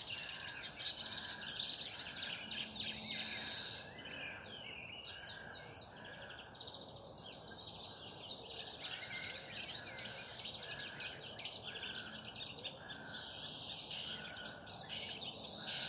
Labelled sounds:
Marsh Warbler (Acrocephalus palustris)
- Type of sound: song